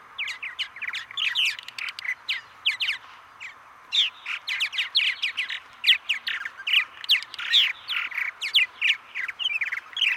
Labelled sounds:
Purple Martin (Progne subis)